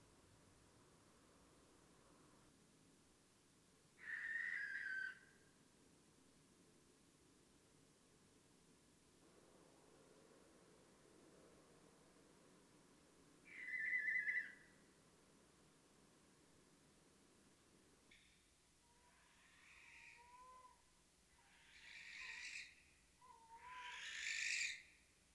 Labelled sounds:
Western Barn Owl (Tyto alba)